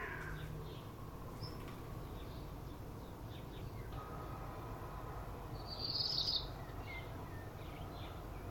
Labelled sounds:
Black Redstart (Phoenicurus ochruros)
- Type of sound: call, song
- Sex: male
- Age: adult
- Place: Region Hannover (near Uetze), Niedersachsen, Germany
- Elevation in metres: 60
- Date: 2021-04-26 07:35